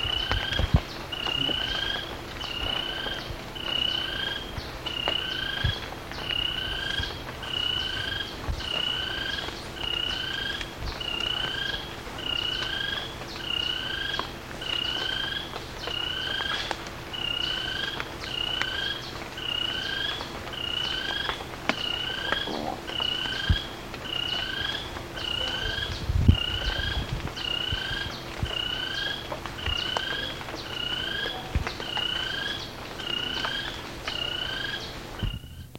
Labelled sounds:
Spillmann's Tapaculo (Scytalopus spillmanni)
- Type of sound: song